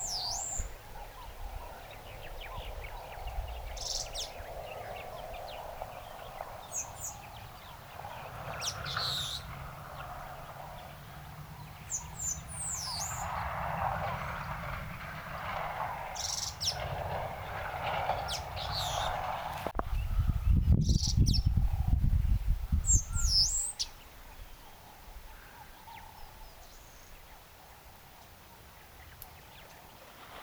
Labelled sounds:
Fiscal Flycatcher (Melaenornis silens)
- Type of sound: call